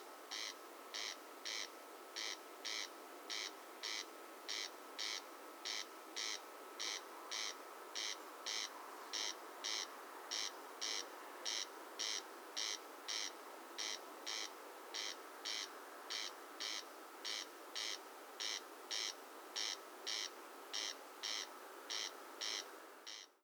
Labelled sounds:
Corn Crake (Crex crex)
- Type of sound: song